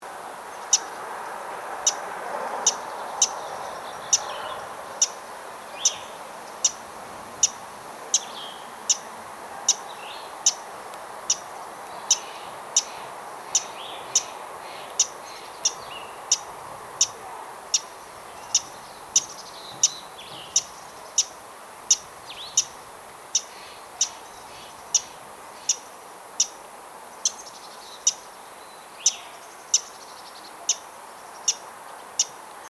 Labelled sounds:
Wilson's Warbler (Cardellina pusilla)
- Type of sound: song
- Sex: female, male
- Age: adult
- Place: Sierra Nevada (near Truckee), Nevada County, California, United States
- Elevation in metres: 1900
- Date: 2021-07-13 06:30
- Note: Pair, one carrying food so certainly nears chicks. About 5m away in willow thicket understory of coniferous forest